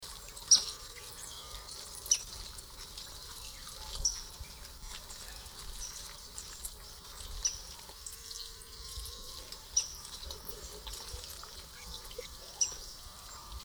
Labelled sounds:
Brown-fronted Woodpecker (Dendrocoptes auriceps)
- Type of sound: call
- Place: Bhimtal, Nainital, Uttarakhand, India
- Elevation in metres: 1500
- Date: 2016-04-03 06:30